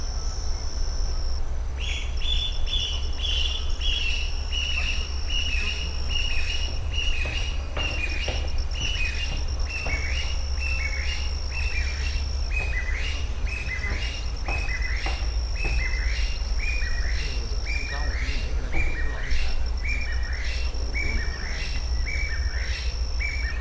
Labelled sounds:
Chinese Bamboo Partridge (Bambusicola thoracicus)
- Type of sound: song
- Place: Meitian Zhou, Wuyuan, Jiangxi Province, China
- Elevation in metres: 80
- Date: 2017-04-23 15:00